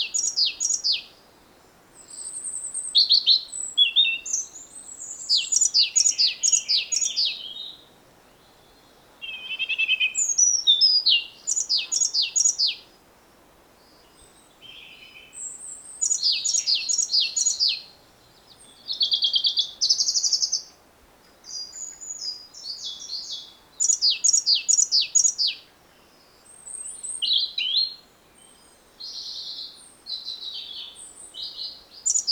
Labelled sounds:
African Blue Tit (Cyanistes teneriffae)
- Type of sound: song